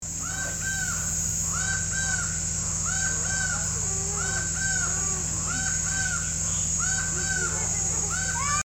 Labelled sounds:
Laughing Falcon (Herpetotheres cachinnans)
- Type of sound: call
- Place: Cano Abujene - Delta Amacuro, Venezuela
- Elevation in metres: 20
- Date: 2013-08-27 17:30
- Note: bird calling almost at night at Bujana Lodge